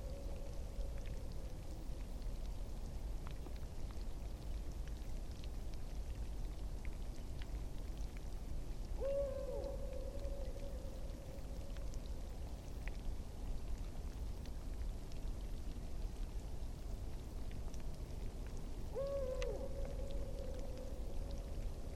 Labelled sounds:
Eurasian Eagle-Owl (Bubo bubo)
- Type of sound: song